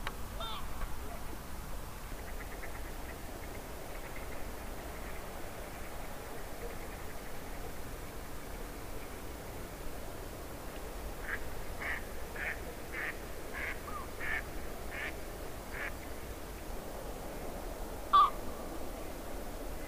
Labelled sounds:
Eurasian Bittern (Botaurus stellaris)
- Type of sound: nocturnal flight call
- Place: Gmina Żytno (near Pukarzów), Powiat radomszczański, województwo łódzkie, Poland
- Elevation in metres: 220
- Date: 2019-12-16 16:30